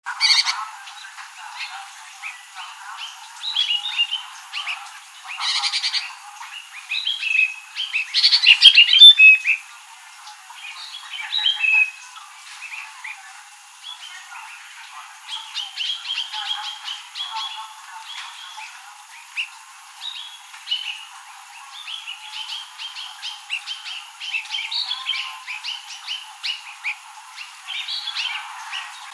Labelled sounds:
Ashy Bulbul (Hemixos flavala)
- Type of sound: call, song
- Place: Kaeng Krachan National Park, Km 30-32 past Panoenthung Campsite, Phetchaburi, Thailand
- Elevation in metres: 900
- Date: 2018-01-13 09:00